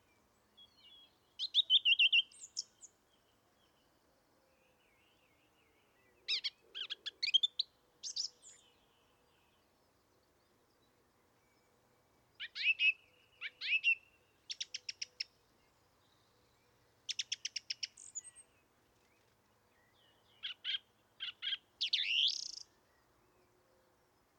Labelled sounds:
Song Thrush (Turdus philomelos)
- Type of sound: song